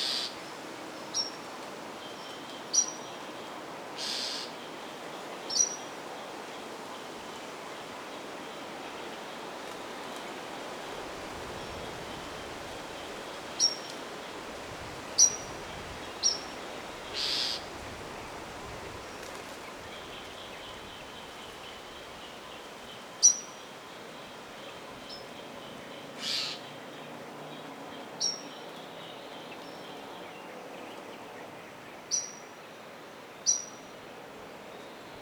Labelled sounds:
Sharpe's Starling (Poeoptera sharpii)